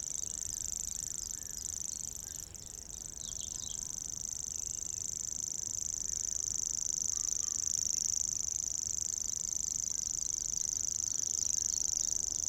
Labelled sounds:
Common Grasshopper Warbler (Locustella naevia)
- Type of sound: song